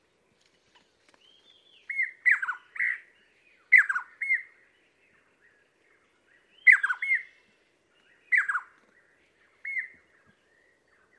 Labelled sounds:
Rusty-cheeked Scimitar Babbler (Erythrogenys erythrogenys)
- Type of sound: song
- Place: Doi Ang Khang, North Western Thailand, Thailand
- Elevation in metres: 1400
- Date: 2015-02-16 07:30